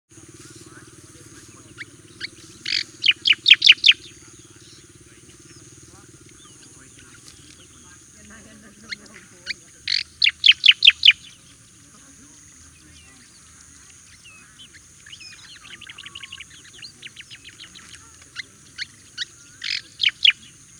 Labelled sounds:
Striated Grassbird (Megalurus palustris)
- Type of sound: song
- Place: Prolay, Kouk Thlok Kraom, Cambodia
- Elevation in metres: 20
- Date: 2012-12-25 07:48